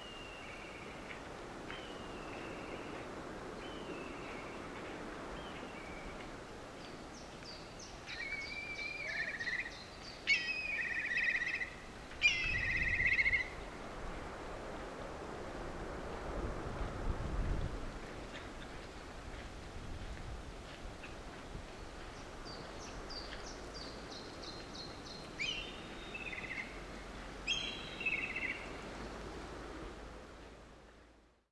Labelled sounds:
Black Kite (Milvus migrans)
- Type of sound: flight call